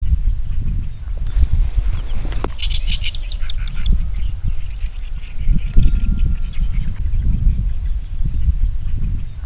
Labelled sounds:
Common Sandpiper (Actitis hypoleucos)
- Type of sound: call
- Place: Khasanskiy rayon, Primorskiy kray, Russian Federation
- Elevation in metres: 130
- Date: 2015-05-27 15:30